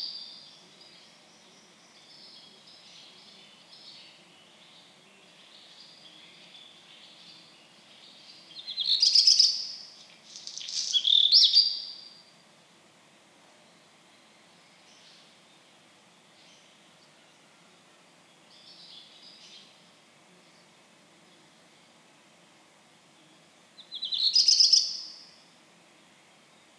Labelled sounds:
Black Redstart (Phoenicurus ochruros)
- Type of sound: nocturnal flight call